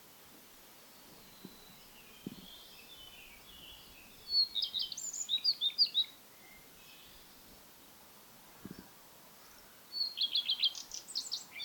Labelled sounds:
Common Redstart (Phoenicurus phoenicurus)
- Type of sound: song